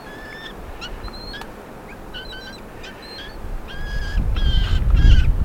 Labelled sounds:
Grey Falcon (Falco hypoleucos)
- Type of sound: call
- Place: Lark Quarry Communication Tower Opalton, Winton Shire, Queensland, Australia
- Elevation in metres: 260
- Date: 2017-06-29 06:30